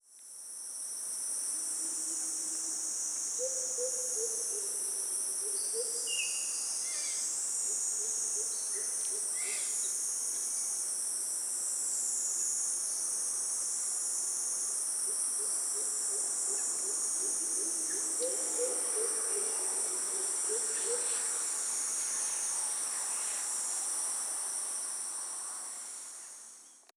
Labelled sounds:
Andaman Coucal (Centropus andamanensis)
- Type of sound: song
- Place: Kalatang, South Andaman County, Andaman and Nicobar Islands, India
- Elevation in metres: 90
- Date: 2022-12-12 13:30